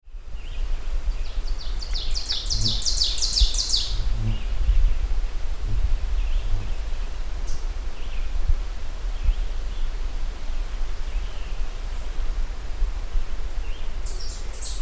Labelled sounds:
Ovenbird (Seiurus aurocapilla)
- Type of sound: song
- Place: Vixen Lake, Kawartha Highlands, Ontario, Canada
- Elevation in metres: 280
- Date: 2011-07-13 6:17